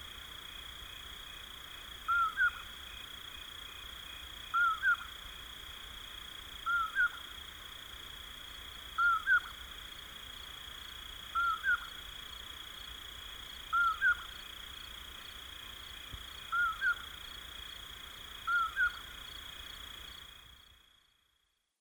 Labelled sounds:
Common Poorwill (Phalaenoptilus nuttallii)
- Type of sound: song